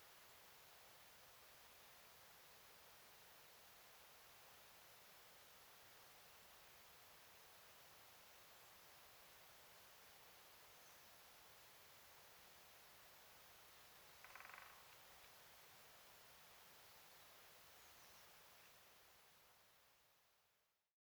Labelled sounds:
Great Spotted Woodpecker (Dendrocopos major)